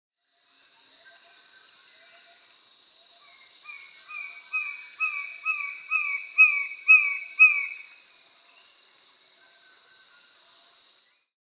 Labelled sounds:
Checker-throated Woodpecker (Chrysophlegma mentale)
- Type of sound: call
- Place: Jenut Muda trail. Taman Negara, Pahang, Malaysia
- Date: 2014-05-30 09:30